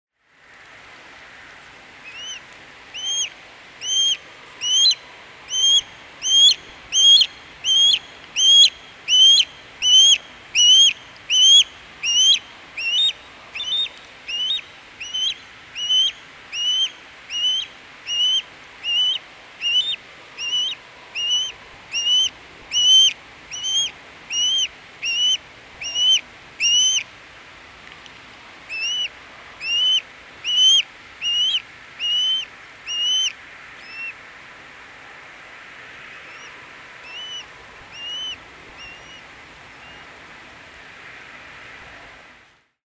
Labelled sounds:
Western Osprey (Pandion haliaetus)
- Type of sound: flight call
- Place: Tijuana Slough NWR, trail from south end of 5th street, Imperial Beach, California, United States
- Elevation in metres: 0
- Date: 2018-10-31 07:40
- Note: flight display as second Osprey flew by